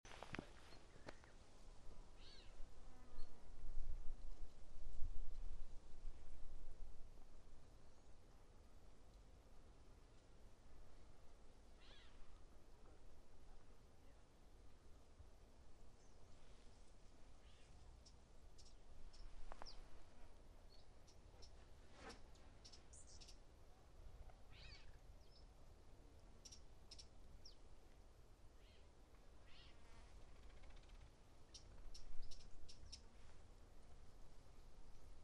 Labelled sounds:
Bronze-tailed Comet (Polyonymus caroli)
- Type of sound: call
- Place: Huarochirí, Departamento de Lima, Peru
- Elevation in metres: 3900
- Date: 2016-07-31 14:00
- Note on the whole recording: 2 different males perched